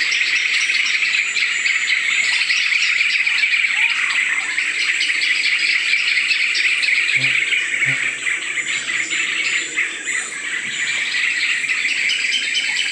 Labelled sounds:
White-fronted Nunbird (Monasa morphoeus)
- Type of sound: call